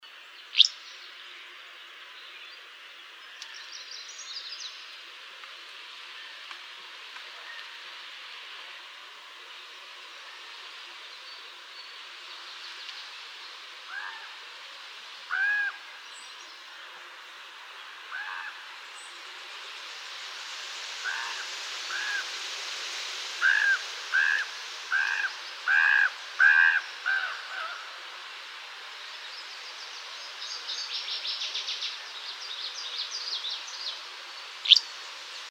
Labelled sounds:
Willow Flycatcher (Empidonax traillii)
- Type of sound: burry phrase
- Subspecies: brewsteri
- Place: Trout Creek, Wells Gray Provincial Park, British Columbia, Canada
- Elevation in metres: 700
- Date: 2014-06-28 08:33
- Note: I'm not sure what to call this raspy call; I don't find this phrase illustrated by Sedgwick in BNA